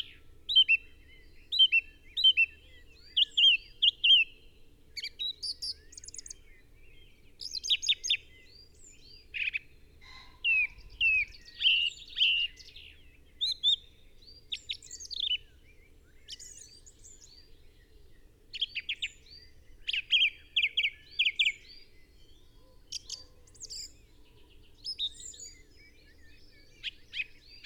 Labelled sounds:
Song Thrush (Turdus philomelos)
- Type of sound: song